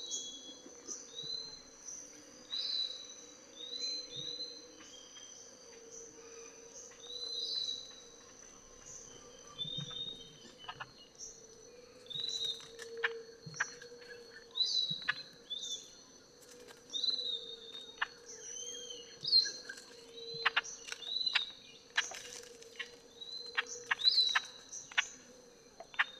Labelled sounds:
Velvet-fronted Grackle (Lampropsar tanagrinus)